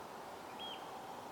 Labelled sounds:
Eurasian Oystercatcher (Haematopus ostralegus)
- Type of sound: nocturnal flight call
- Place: Great Britain (near Allesley), West Midlands, England, United Kingdom
- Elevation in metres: 100
- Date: 2021-08-23 23:23
- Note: Recording was made from my garden in a semi-rural/suburban area on the outskirts of Coventry UK. The area borders farmland and is well wooded. Date 23/08/21, time 23:23. Weather conditions, clear, 13ºC, wind direction:ENE wind speed:5 mph, very good visibility. No modification to recording